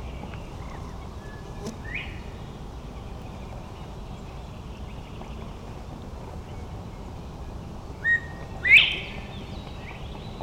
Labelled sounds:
Northern Bobwhite (Colinus virginianus)
- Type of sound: song